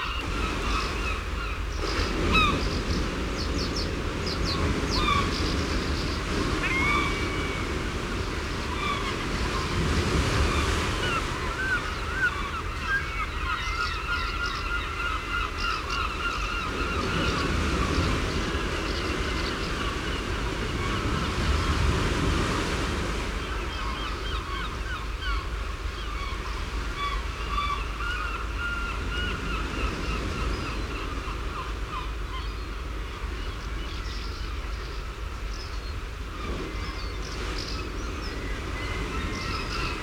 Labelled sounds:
Common House Martin (Delichon urbicum)